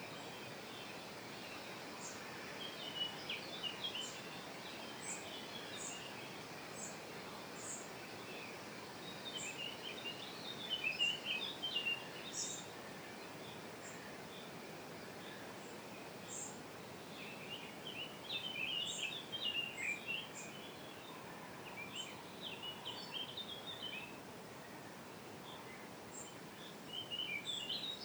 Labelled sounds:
Spotted Flycatcher (Muscicapa striata)
- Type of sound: call